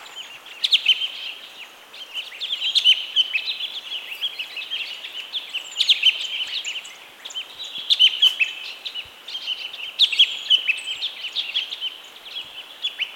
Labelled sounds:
Striated Bulbul (Alcurus striatus)
- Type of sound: call, song
- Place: Eaglenest WLS - Lama Camp, India
- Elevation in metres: 2300
- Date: 2017-03-01 11:30